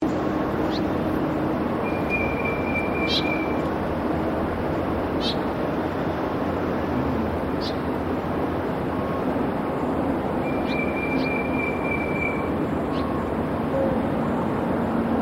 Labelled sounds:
Great Woodswallow (Artamus maximus)
- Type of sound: song
- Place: Tembagapura, Freeport, Papua, Indonesia
- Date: 2002-04-17 09:55